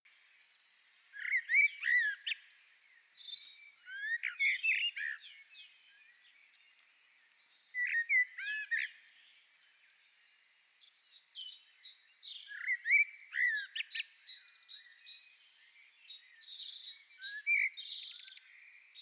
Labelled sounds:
Common Blackbird (Turdus merula)
- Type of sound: dawn song
- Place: Essen-Werden, Ruhrgebiet, Nordrhein-Westfalen, Germany
- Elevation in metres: 100
- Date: 2018-04-02 06:36